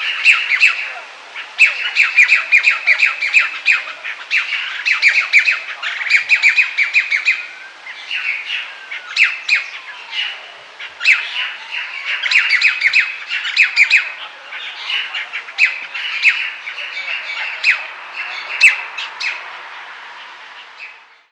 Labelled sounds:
Masked Laughingthrush (Pterorhinus perspicillatus)